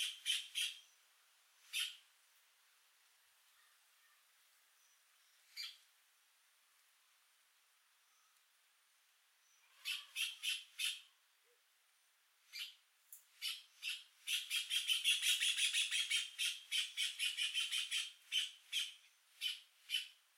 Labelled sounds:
White-billed Buffalo Weaver (Bubalornis albirostris)
- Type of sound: call